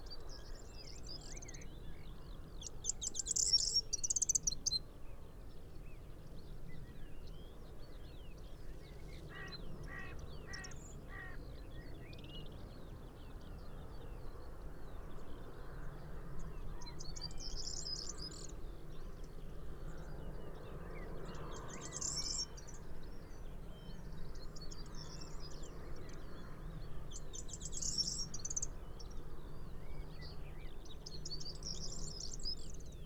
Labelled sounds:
Corn Bunting (Emberiza calandra)
- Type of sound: song
- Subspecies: calandra
- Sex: male
- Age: adult
- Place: Ryedale District (near West Lutton), North Yorkshire, England, United Kingdom
- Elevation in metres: 90
- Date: 2022-04-11 08:53